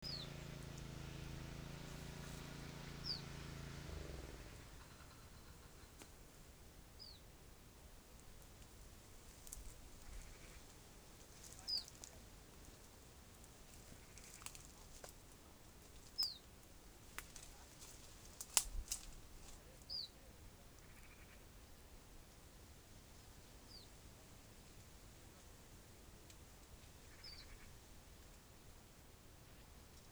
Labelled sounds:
Iberian Chiffchaff (Phylloscopus ibericus)
- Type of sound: call
- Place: Brownstown Head (Co Waterford), Ireland
- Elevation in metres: 45
- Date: 2010-06-16 13:40